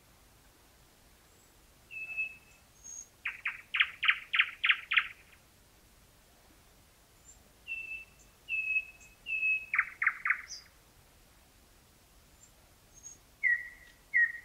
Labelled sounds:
Thrush Nightingale (Luscinia luscinia)
- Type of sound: song